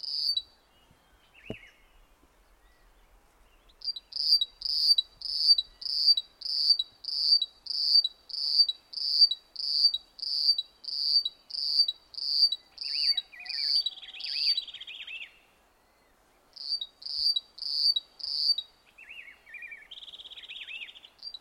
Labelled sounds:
Russet Bush Warbler (Locustella mandelli)
- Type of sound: song